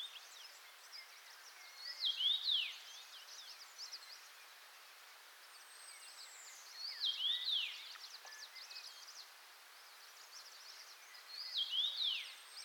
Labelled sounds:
Common Rosefinch (Carpodacus erythrinus)
- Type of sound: song